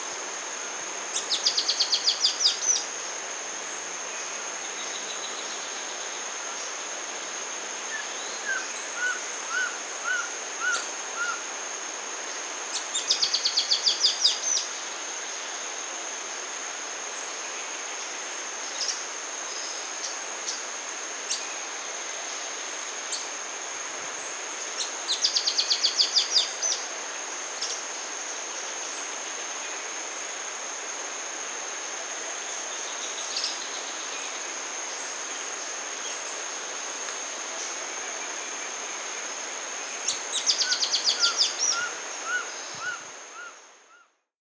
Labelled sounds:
Antioquia Bristle Tyrant (Pogonotriccus lanyoni)
- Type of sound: call, song
- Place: Rio Claro, Doradal, Antioquia, Colombia
- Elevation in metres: 400
- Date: 2018-07-12 06:15